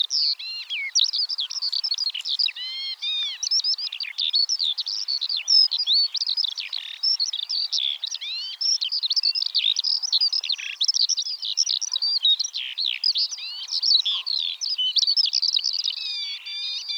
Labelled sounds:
Eurasian Skylark (Alauda arvensis)
- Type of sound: song
- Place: Arrondissement des Sables-d'Olonne (near La Barre-de-Monts), Vendée, Pays de la Loire, lim81, Les Ores, France
- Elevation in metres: 0
- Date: 2021-04-05 19:19